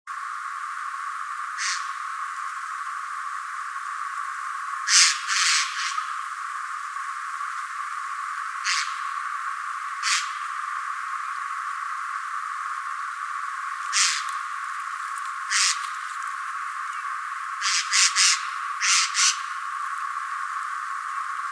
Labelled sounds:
Eurasian Jay (Garrulus glandarius)
- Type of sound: call
- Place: Cheboksary, gorod Cheboksary, Республика Чувашская - Чувашия, Russian Federation
- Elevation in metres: 190
- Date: 2014-11-20 10:30